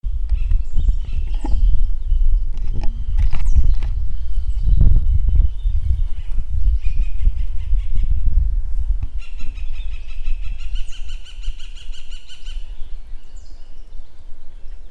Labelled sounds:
Roadside Hawk (Rupornis magnirostris)
- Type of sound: call
- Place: The Lodge at Pico Bonito, Honduras
- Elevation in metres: 360
- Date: 2014-10-15 10:30